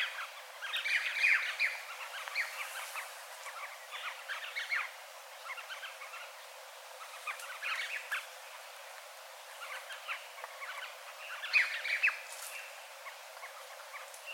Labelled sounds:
Masked Laughingthrush (Pterorhinus perspicillatus)